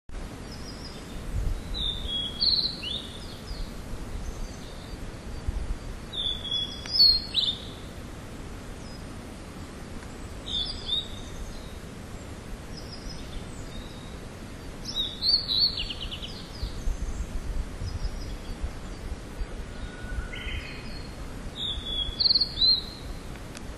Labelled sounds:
Blue-and-white Flycatcher (Cyanoptila cyanomelana)
- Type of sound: song
- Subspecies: cyanomelana
- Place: Myōkō-shi, Niigata-ken, Japan
- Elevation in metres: 850
- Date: 2011-05-17 09:00